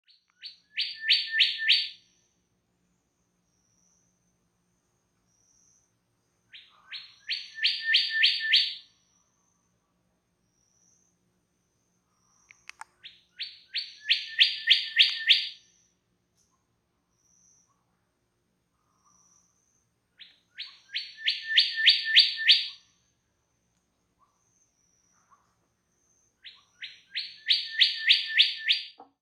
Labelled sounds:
Mangrove Whistler (Pachycephala cinerea)
- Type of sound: call
- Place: Pontian District (near Kukup), Johor, Malaysia
- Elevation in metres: 0
- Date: 2022-05-23 11:00